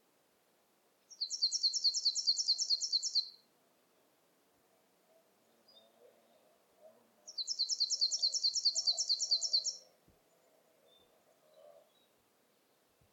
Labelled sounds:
Coal Tit (Periparus ater)
- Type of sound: song